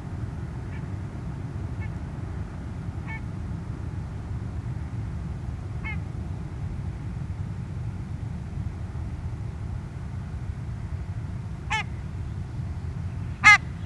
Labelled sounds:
Barnacle Goose (Branta leucopsis)
- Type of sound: nocturnal flight call